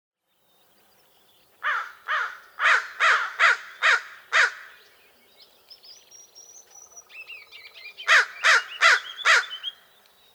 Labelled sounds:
American Crow (Corvus brachyrhynchos)
- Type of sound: call
- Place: Hollenbeck Canyon Trail, Jamul, San Diego County, California, United States
- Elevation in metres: 240
- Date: 2012-03-24 08:40